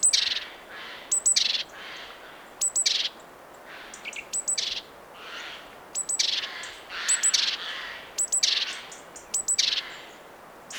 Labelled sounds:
Great Tit (Parus major)
- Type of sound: alarm call